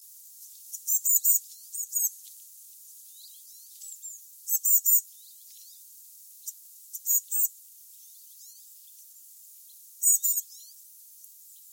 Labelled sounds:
Coal Tit (Periparus ater)
- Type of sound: call
- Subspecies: vieirae
- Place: Fontenebro, Collado Villalba, Madrid, Spain
- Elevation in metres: 980
- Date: 2009-05-31